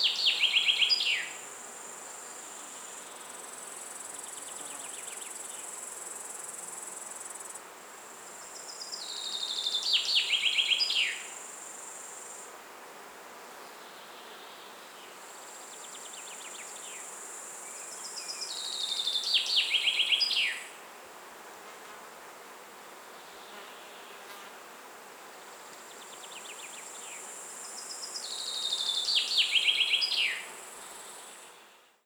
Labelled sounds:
Common Chaffinch (Fringilla coelebs)
- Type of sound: song